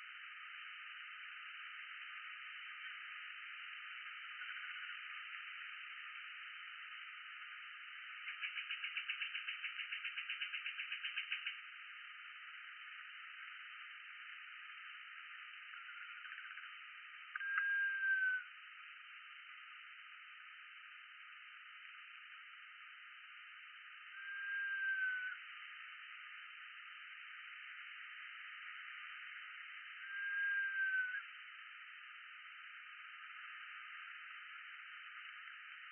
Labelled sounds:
Sunbittern (Eurypyga helias)
- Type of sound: song